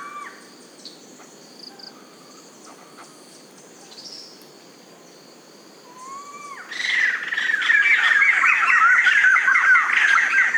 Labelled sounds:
White-crested Laughingthrush (Garrulax leucolophus)